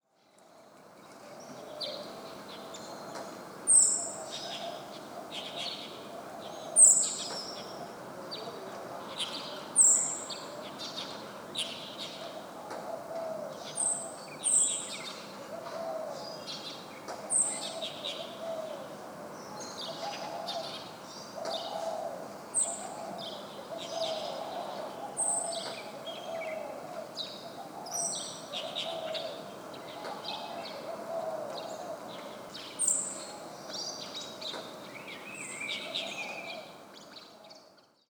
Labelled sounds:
Pale Thrush (Turdus pallidus)
- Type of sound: call
- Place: Tianlin Community, Shanghai, China
- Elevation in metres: 10
- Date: 2022-12-09 07:18